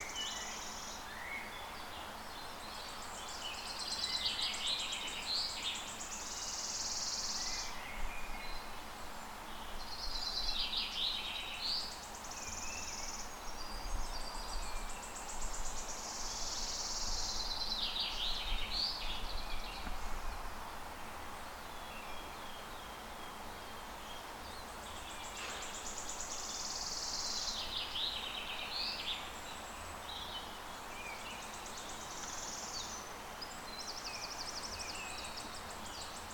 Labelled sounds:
Wood Warbler (Phylloscopus sibilatrix)
- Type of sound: call, song
- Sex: male
- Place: Great Britain (near Redlynch), Hampshire, England, United Kingdom
- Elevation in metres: 120
- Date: 2021-05-05 09:29